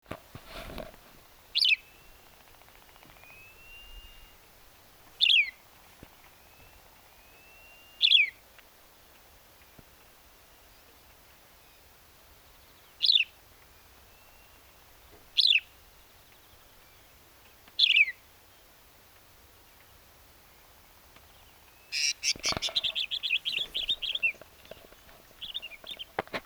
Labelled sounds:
Eastern Clapper Lark (Mirafra fasciolata)
- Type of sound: call, flight call
- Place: Grassland on Tierpoort rd near Jagersfontein rd, Bloemfontein, Free State, South Africa
- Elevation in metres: 1400
- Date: 2019-06-01 08:30
- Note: End with flight call?